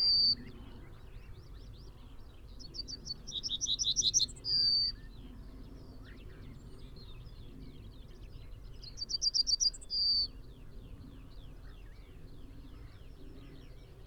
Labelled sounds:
Yellowhammer (Emberiza citrinella)
- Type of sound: song